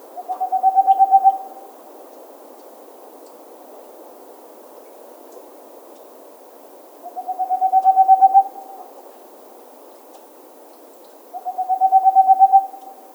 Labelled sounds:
Boreal Owl (Aegolius funereus)
- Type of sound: song